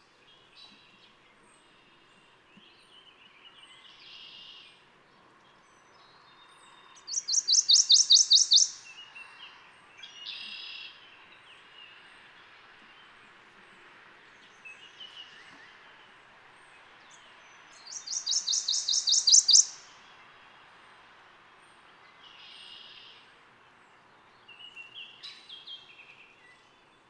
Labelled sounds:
Prothonotary Warbler (Protonotaria citrea)